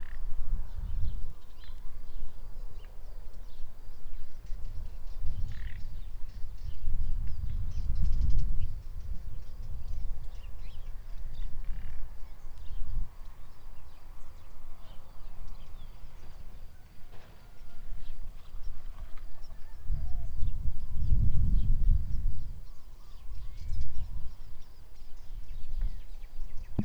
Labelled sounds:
Common Nightingale (Luscinia megarhynchos)
- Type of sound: call
- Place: Sagres, Vila do Bispo, Faro, Portugal
- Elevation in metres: 20
- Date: 2022-09-21 07:23